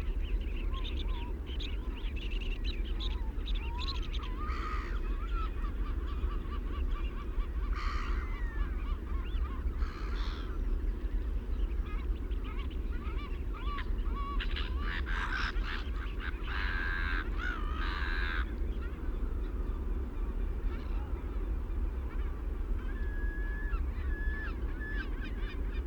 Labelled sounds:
Black-headed Gull (Chroicocephalus ridibundus)